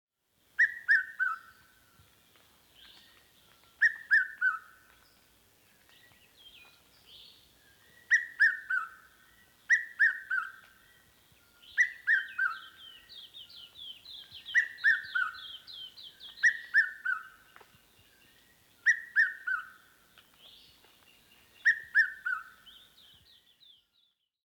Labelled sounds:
Red-chested Cuckoo (Cuculus solitarius)
- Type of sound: song
- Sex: male
- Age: adult
- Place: Mbona Private Nature Reserve, Wartburg district, KwaZulu-Natal, South Africa
- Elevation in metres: 1300
- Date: 1995-11-04 11:30
- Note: Male uttering characteristic song phrases from tree canopy in Afromontane mistbelt forest. Original recording analogue; converted to digital. Recording modified slightly, using high pass filtering and normalization